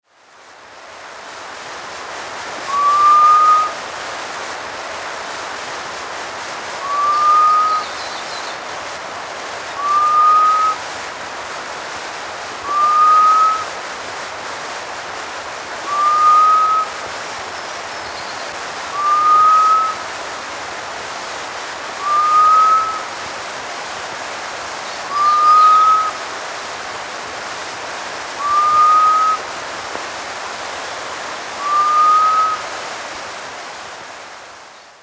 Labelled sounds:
Hill Partridge (Arborophila torqueola)
- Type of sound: song
- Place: Babaoshan, China
- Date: 1995-05-03